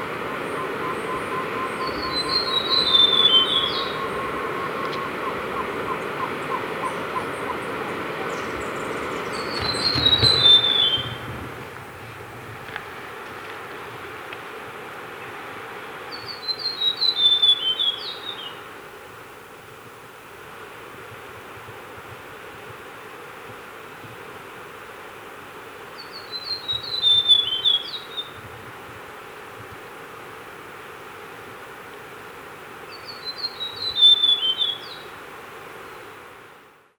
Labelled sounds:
Amazonian Grosbeak (Cyanoloxia rothschildii)
- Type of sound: song